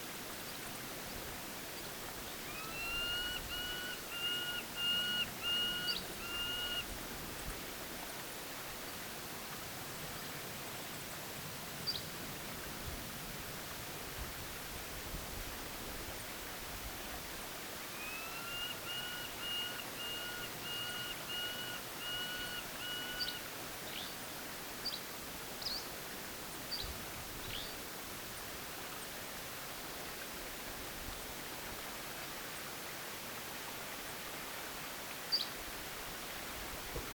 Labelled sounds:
Prairie Falcon (Falco mexicanus)
- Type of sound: call